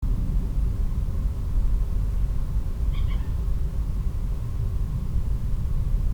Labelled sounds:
Common Moorhen (Gallinula chloropus)
- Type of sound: nocturnal flight call
- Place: Ternate (near Pacit), Provincia di Varese, Lombardia, Italy
- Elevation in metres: 300
- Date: 2017-03-24 21:45
- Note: Not filtered